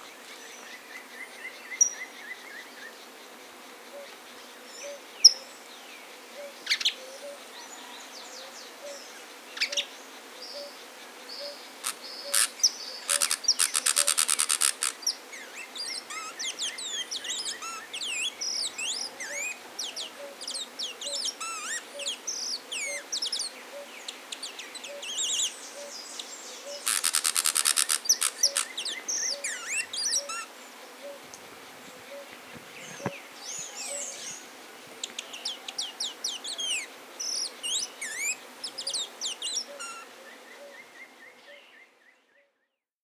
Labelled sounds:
Saffron Finch (Sicalis flaveola)
- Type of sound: song